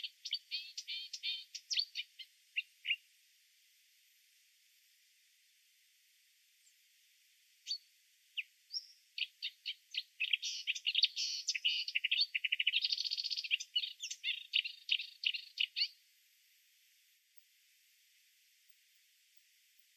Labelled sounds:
Marsh Warbler (Acrocephalus palustris)
- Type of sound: song